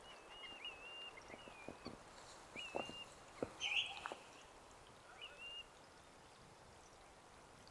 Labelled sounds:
Spotted Redshank (Tringa erythropus)
- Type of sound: call
- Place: La Faute-sur-Mer, Vendée, Pays de la Loire, France
- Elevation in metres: 0
- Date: 2021-10-28 18:30
- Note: Call on take-off